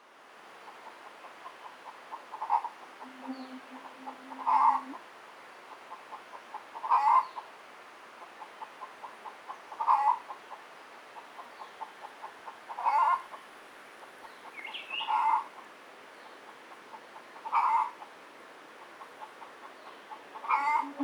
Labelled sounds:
Red Junglefowl (Gallus gallus)
- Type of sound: call
- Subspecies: jabouillei
- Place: Nam Kat Yorla Pa (waterfall road), Oudomxay, Laos
- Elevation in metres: 800
- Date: 2021-03-08 09:45